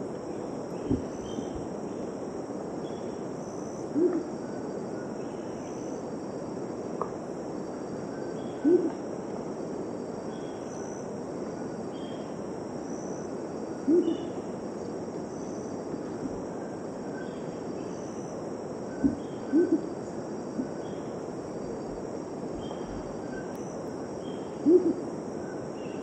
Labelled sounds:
Amazonian Motmot (Momotus momota)
- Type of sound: song